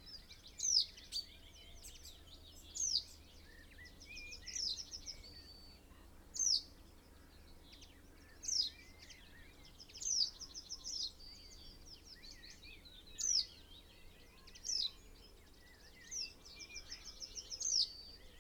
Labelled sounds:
Western Yellow Wagtail (Motacilla flava)